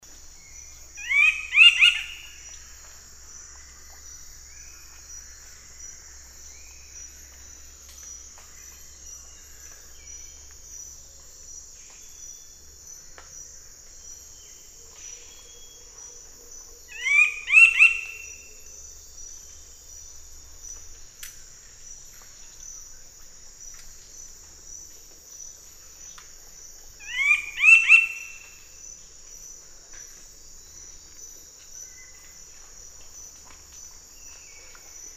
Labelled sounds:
Blue-black Kingfisher (Todiramphus nigrocyaneus)
- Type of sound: call
- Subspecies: quadricolor
- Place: Jalan Korea, near Nimbokrang Village, Papua, New Guinea, Indonesia
- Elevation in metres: 100
- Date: 2009-07-07 07:20